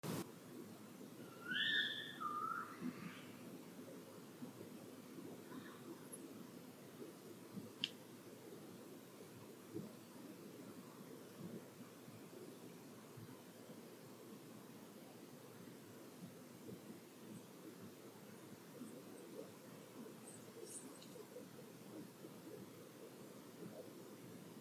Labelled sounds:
Tawny Owl (Strix aluco)
- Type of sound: call
- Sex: female
- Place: Augsburg, Siebenbrunn-Süd north, Germany
- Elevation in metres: 500
- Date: 2017-10-14 06:00